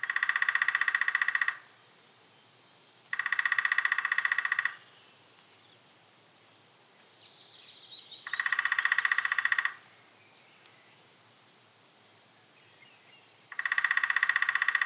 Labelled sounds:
Lesser Spotted Woodpecker (Dryobates minor)
- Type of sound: drumming